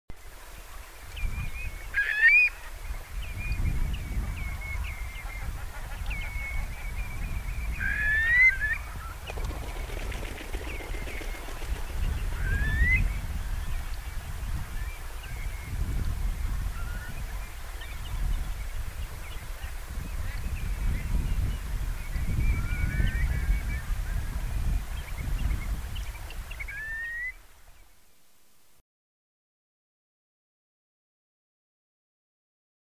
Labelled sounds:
Eurasian Curlew (Numenius arquata)
- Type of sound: call
- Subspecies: arquata
- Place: Terrington Marsh, Norfolk, United Kingdom
- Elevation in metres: 0